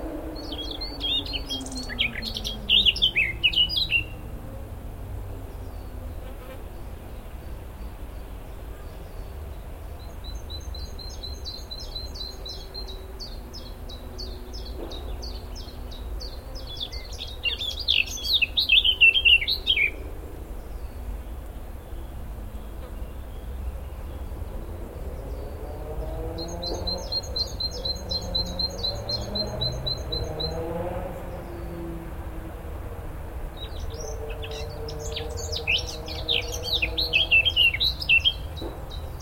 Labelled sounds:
Eurasian Blackcap (Sylvia atricapilla)
- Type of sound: song